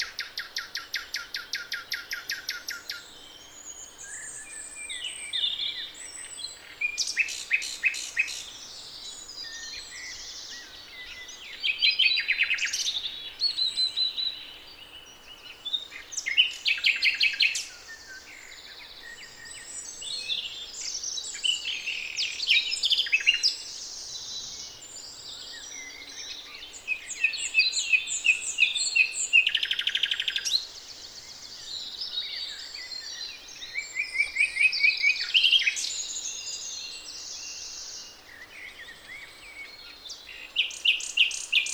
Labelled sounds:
Common Nightingale (Luscinia megarhynchos)
- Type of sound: song